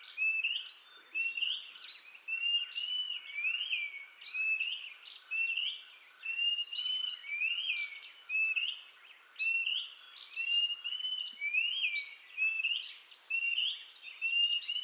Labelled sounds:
Greater Pewee (Contopus pertinax)
- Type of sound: dawn song